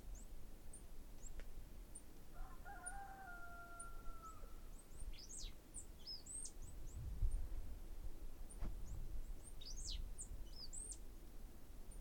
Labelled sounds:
Grey-browed Brushfinch (Arremon assimilis)